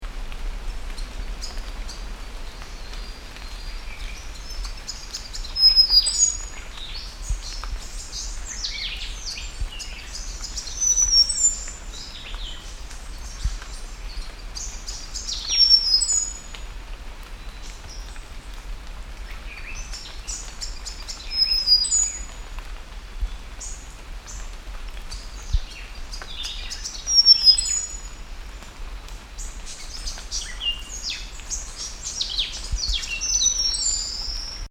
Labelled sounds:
Grey Fantail (Rhipidura albiscapa)
- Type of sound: song
- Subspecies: keasti
- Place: Australia Mt Lewis, Atherton Tableland, Qld, Australia
- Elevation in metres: 1000